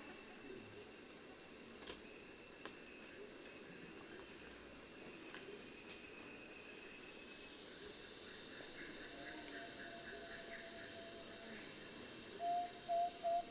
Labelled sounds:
Yellow-spotted Barbet (Buccanodon duchaillui)
- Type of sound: song